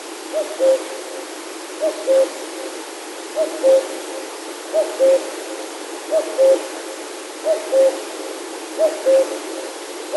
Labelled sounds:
Common Cuckoo (Cuculus canorus)
- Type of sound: song